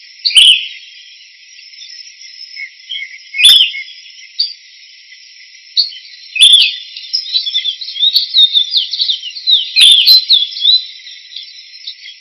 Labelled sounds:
Chestnut-bellied Seed Finch (Sporophila angolensis)
- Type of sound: song